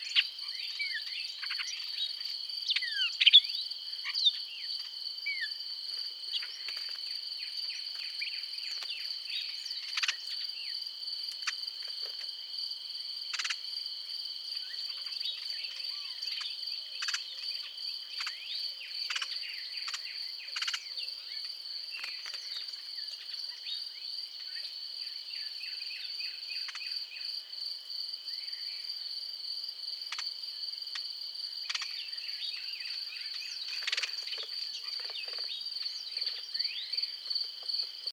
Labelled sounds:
Hooded Oriole (Icterus cucullatus)